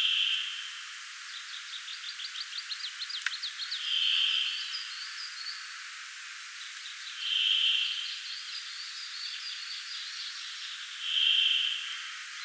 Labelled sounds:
Brambling (Fringilla montifringilla)
- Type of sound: call